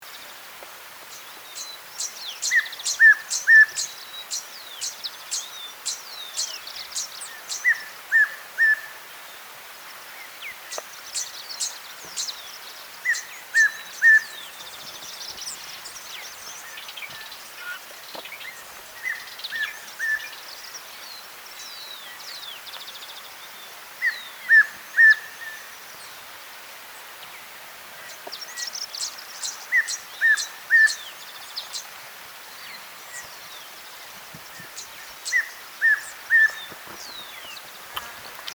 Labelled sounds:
Tawny Antpitta (Grallaria quitensis)
- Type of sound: song
- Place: Distrito Metropolitano de Quito, Pichincha, Ecuador
- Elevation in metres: 3500
- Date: 2017-11-22 13:30
- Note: About 80ft away in a pasture with grass about 30cm high, another individual calling in background